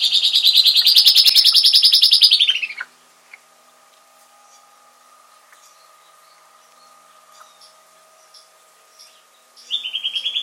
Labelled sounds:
Silvered Antbird (Sclateria naevia)
- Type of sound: song